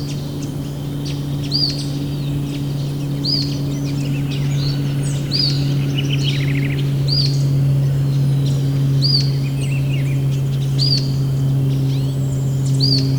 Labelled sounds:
Rough-legged Tyrannulet (Phyllomyias burmeisteri)